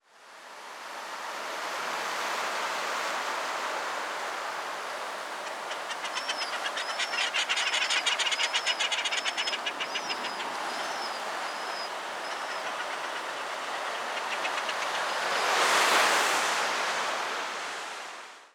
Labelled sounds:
Inca Tern (Larosterna inca)
- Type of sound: begging call, song
- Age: adult, nestling
- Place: Borgoños - Breasillos (near Concón), Valparaiso, Valparaíso, Chile
- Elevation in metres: 30
- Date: 2024-02-25 18:30